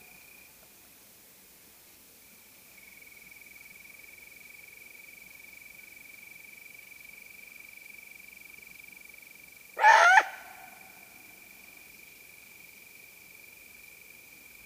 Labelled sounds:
Great Horned Owl (Bubo virginianus)